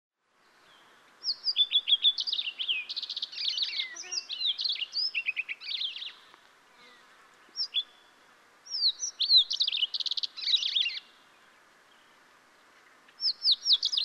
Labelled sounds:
White-throated Canary (Crithagra albogularis)
- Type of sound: song
- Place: Skitteryskloof, Tangua, Western Cape, South Africa
- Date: 2017-09-18 12:00